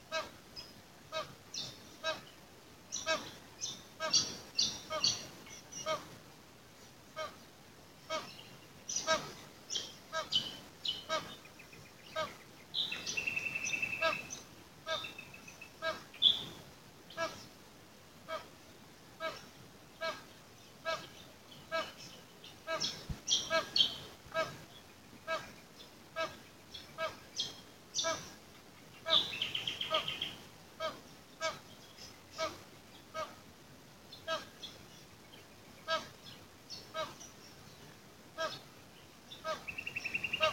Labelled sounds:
Magpie Goose (Anseranas semipalmata)
- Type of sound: call